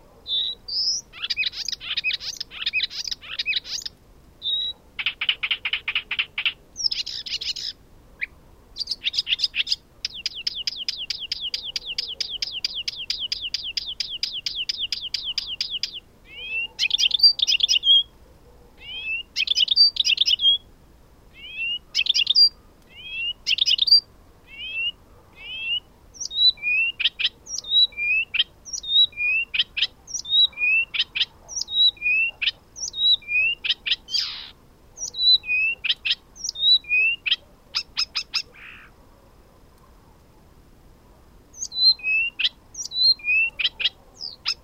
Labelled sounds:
Blyth's Reed Warbler (Acrocephalus dumetorum)
- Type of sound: song